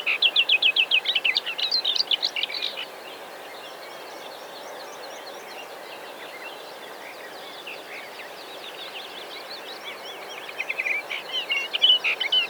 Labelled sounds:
Booted Warbler (Iduna caligata)
- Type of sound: song